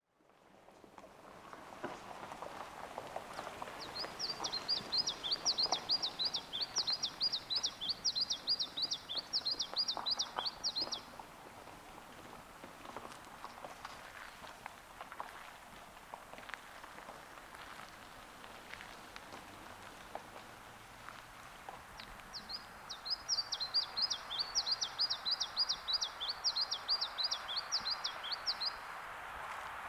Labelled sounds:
Common Chiffchaff (Phylloscopus collybita)
- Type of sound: song
- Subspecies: tristis
- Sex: male
- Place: Shchuchinskiy, Burabay District, Akmola Province, Kazakhstan
- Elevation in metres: 400
- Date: 2022-07-09 19:00
- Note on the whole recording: Bird singing from isolated birch in clearing; on very top of tree and fully exposed. High pass filter at 1000Hz/6db applied due to wind hiss at start. Also Great Tit